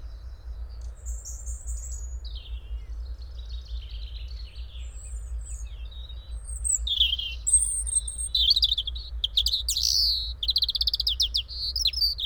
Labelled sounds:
European Robin (Erithacus rubecula)
- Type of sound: song